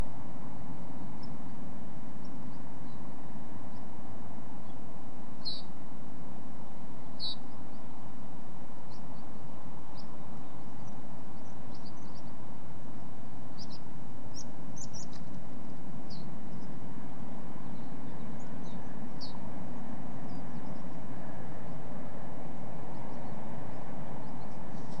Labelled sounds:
Common Reed Bunting (Emberiza schoeniclus)
- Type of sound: flight call
- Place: Ballyvoge, Cork, County Cork, Ireland
- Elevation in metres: 50
- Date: 2021-10-02 08:00